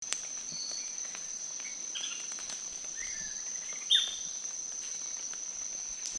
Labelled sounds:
Bright-rumped Attila (Attila spadiceus)
- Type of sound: call
- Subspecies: uropygiatus
- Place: Porto Seguro, Bahia, Brazil
- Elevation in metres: 80
- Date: 2013-10-21 07:00
- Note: FCF01391 - Fonoteca Casa da Floresta